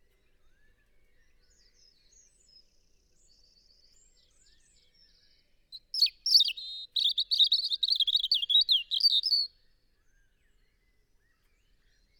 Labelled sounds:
European Robin (Erithacus rubecula)
- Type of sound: song